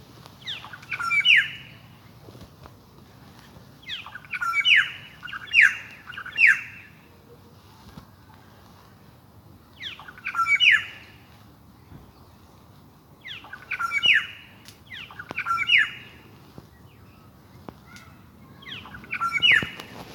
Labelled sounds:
Australasian Figbird (Sphecotheres vieilloti)
- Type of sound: song
- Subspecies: vieilloti
- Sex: male
- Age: adult
- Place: Aspley, Brisbane City, Queensland, Australia
- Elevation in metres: 30
- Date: 2020-09-13 11:16